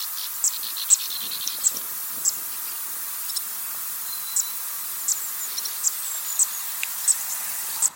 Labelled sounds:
Sand Martin (Riparia riparia)
- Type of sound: call
- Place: Pinhal da Gelfa (near Vila Praia de Âncora), Caminha, Viana do Castelo, Portugal
- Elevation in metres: 10
- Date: 2022-04-03 11:16